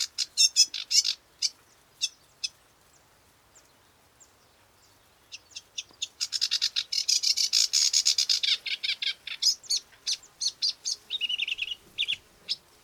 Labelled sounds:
Sedge Warbler (Acrocephalus schoenobaenus)
- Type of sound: song